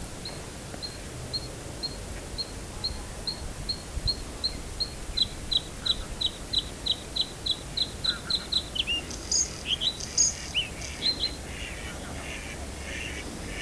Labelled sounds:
Bluethroat (Luscinia svecica)
- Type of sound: song